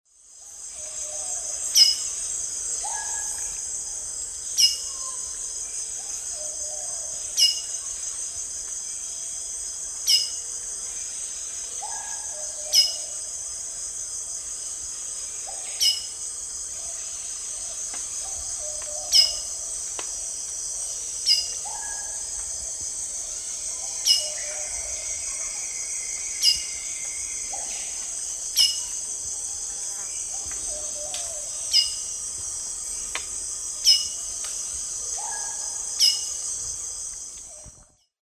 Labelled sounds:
Blue-grey Saltator (Saltator coerulescens)
- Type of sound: call
- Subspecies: azarae
- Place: Loreto: between Iquitos and mouth of Río Napo, Peru
- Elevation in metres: 100